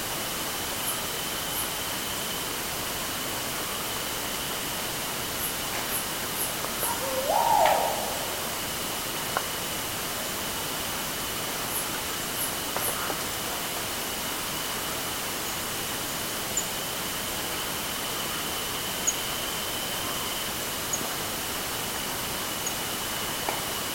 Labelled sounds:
African Wood Owl (Strix woodfordii)
- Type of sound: call